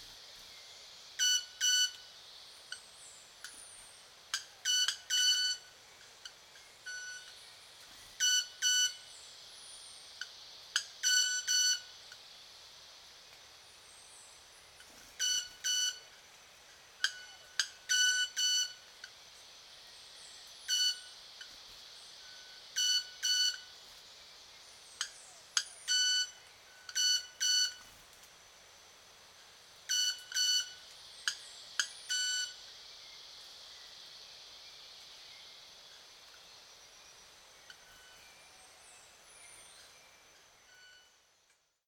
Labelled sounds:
Club-winged Manakin (Machaeropterus deliciosus)
- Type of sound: song